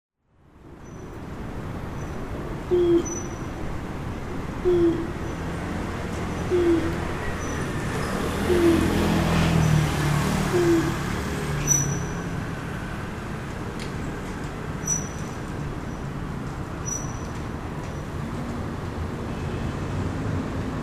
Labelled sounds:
Malayan Night Heron (Gorsachius melanolophus)
- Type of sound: song
- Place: National Taiwan University, Taipei City, Taiwan
- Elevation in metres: 50
- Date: 2011-02-22 19:30